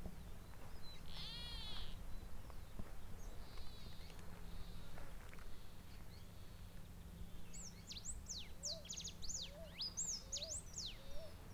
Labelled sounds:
Ringed Warbling Finch (Microspingus torquatus)
- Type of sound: song